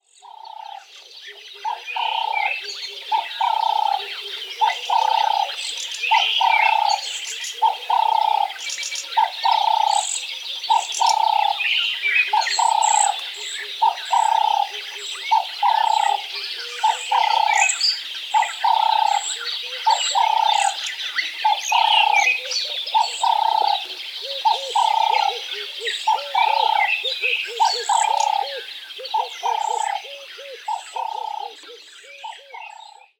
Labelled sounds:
Ring-necked Dove (Streptopelia capicola)
- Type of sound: call
- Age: adult
- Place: City of Matlosana (near Klerksdorp), Southern DC, North West, South Africa
- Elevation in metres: 1400
- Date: 2021-01-16 05:30
- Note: Calling from verdant garden on smallholding